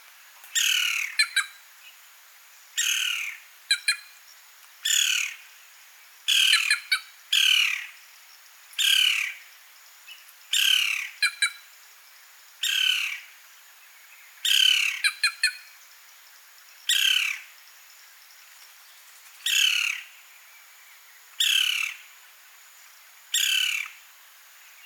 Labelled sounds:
White-naped Jay (Cyanocorax cyanopogon)
- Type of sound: call